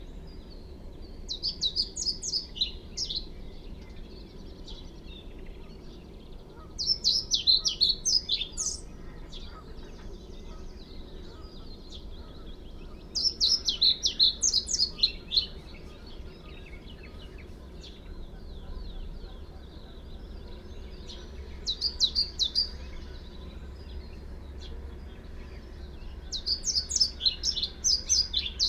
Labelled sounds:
European Pied Flycatcher (Ficedula hypoleuca)
- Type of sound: song
- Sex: male
- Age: adult
- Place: Hålanda, Ale Municipality, Västra Götaland County, Sweden
- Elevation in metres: 50
- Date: 2021-05-24 06:30
- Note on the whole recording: Through the window: Telinga Pro 5W with Stereo DAT mic. The bird was sitting outside our half-open window, slightly to the right of focus. No filtering, some traffic noise in the background